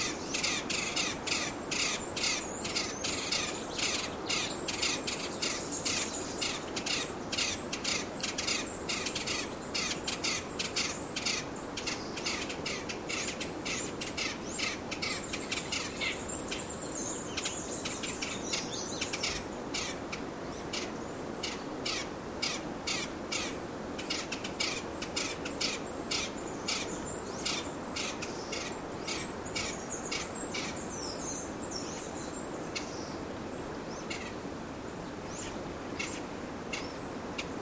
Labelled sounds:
Rufous Wren (Cinnycerthia unirufa)
- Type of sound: alarm call